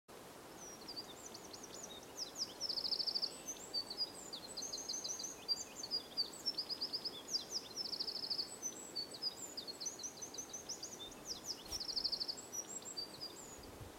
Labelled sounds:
Eurasian Wren (Troglodytes troglodytes)
- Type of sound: song
- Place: Vyborgskiy rayon, Leningradskaya oblast', Russian Federation
- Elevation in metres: 40
- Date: 2016-04-09 15:30